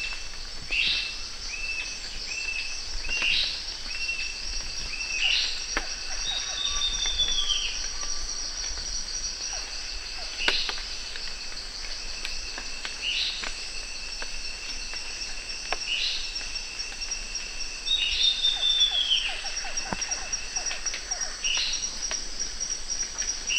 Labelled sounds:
Southern Chestnut-tailed Antbird (Sciaphylax hemimelaena)